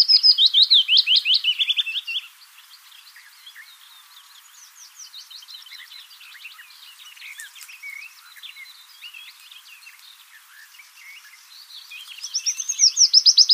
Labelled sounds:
Willow Warbler (Phylloscopus trochilus)
- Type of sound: song